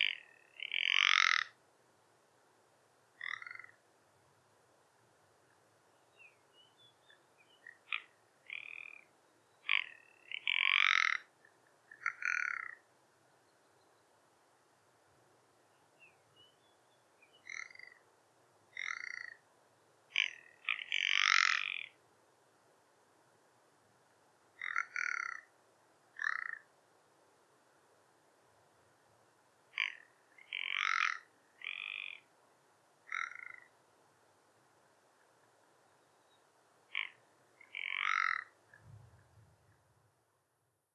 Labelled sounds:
Rock Ptarmigan (Lagopus muta)
- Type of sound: call